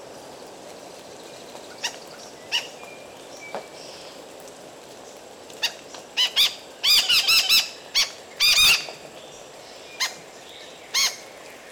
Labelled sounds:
Southern White-crowned Shrike (Eurocephalus anguitimens)